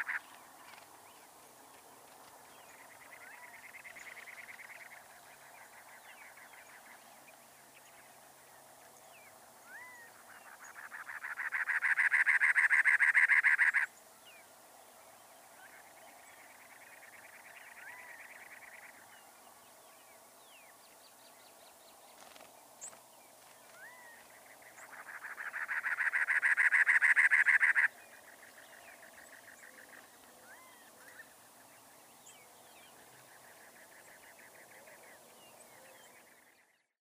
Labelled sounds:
Cactus Wren (Campylorhynchus brunneicapillus)
- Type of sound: song